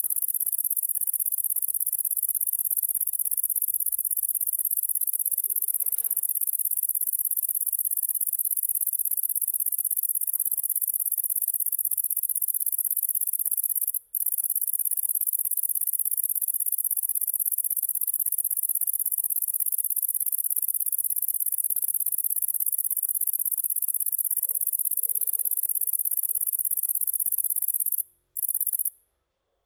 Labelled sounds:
Great Green Bush-cricket (Tettigonia viridissima)
- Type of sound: calling song